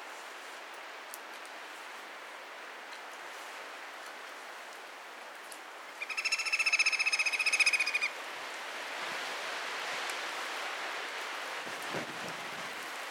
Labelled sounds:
Andean Flicker (Colaptes rupicola)
- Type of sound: song